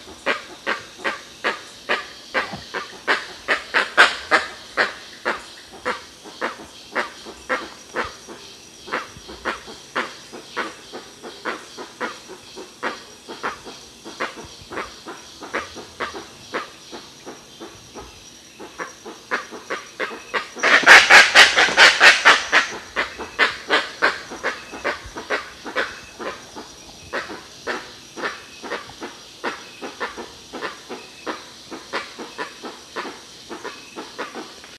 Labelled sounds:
Rusty-margined Guan (Penelope superciliaris)